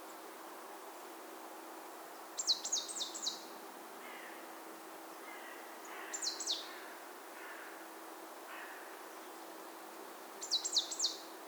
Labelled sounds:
Marsh Tit (Poecile palustris)
- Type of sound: song